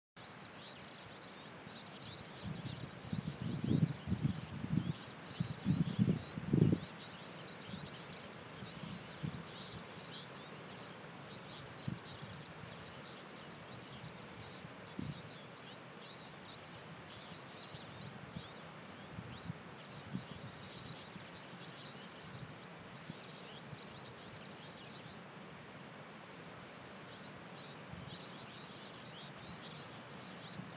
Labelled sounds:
Twite (Linaria flavirostris)
- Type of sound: call
- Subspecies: pipilans
- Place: Quendale, Shetland Islands, Scotland, United Kingdom
- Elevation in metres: 10
- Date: 2019-02-24 10:09
- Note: Unmodified recording of calls from a small group of birds on wires behind beach